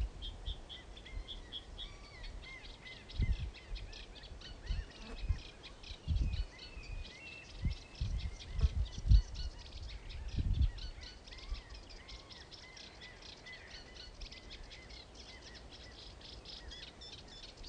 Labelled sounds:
Eurasian Reed Warbler (Acrocephalus scirpaceus)
- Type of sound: song